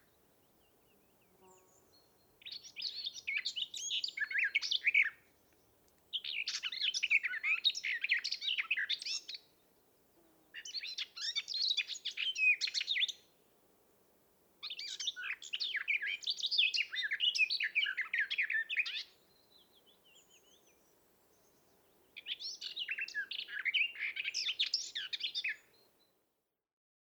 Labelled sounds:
Garden Warbler (Sylvia borin)
- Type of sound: song